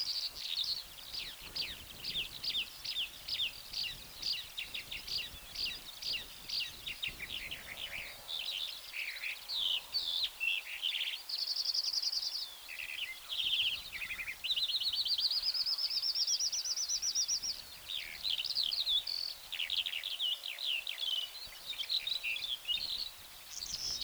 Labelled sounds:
Calandra Lark (Melanocorypha calandra)
- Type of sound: song